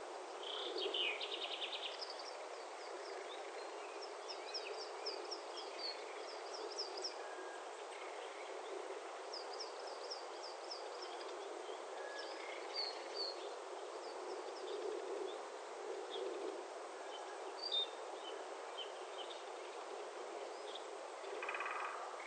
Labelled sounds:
Great Spotted Woodpecker (Dendrocopos major)